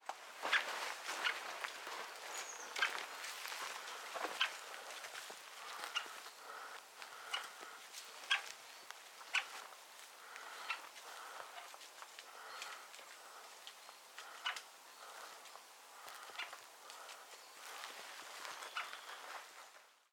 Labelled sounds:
Eurasian Three-toed Woodpecker (Picoides tridactylus)
- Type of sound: call
- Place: Arrondissement de Gex (near Gex), Ain, Auvergne-Rhône-Alpes, France
- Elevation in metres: 1400
- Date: 2021-07-21 11:30